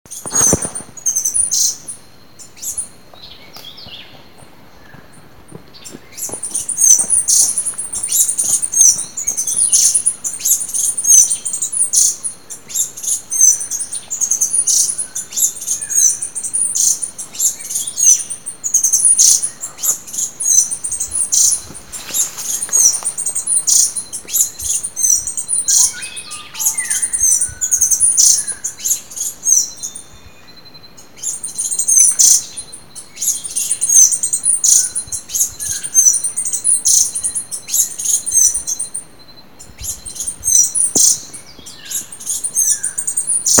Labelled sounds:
Costa Rican Brushfinch (Arremon costaricensis)
- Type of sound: song
- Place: Provincia de Puntarenas, Costa Rica
- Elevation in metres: 1500
- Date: 2017-12-29 07:00